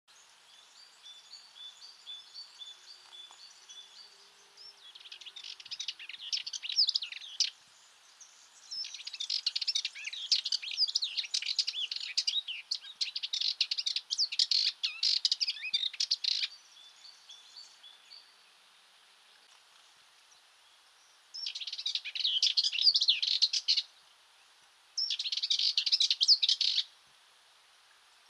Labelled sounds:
Sardinian Warbler (Curruca melanocephala)
- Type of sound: song
- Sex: male
- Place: río jándula, sierra de andújar, jaén, andalucía, Spain
- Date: 2017-03-17